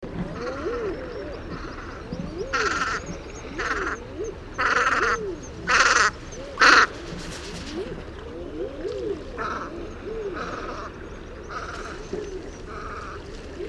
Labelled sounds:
Velvet Scoter (Melanitta fusca)
- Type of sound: call
- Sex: female
- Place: Porvoo, Borgå, Uusimaa, Finland
- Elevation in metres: 0
- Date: 2018-05-25 06:00
- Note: A pair flying past, at the breeding grounds, the call should be from female. The break in the middle was because they saw the recordist